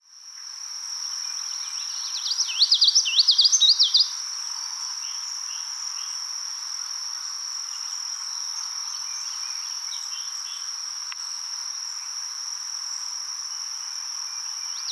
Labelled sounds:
Common Yellowthroat (Geothlypis trichas)
- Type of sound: song
- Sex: male
- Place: Exton Park, Chester, Pennsylvania, United States
- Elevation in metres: 100
- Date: 2013-07-13 08:30
- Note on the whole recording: Countersinging males in bushy second growth at the edges of a wetland. Same as in XC142481. Olympus LS-10 with wind jammer. High pass filter